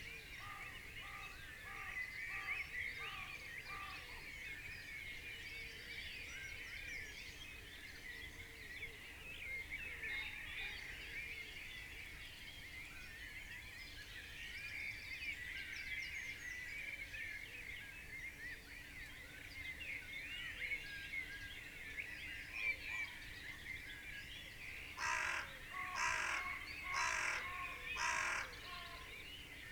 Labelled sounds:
Carrion Crow (Corvus corone)
- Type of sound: call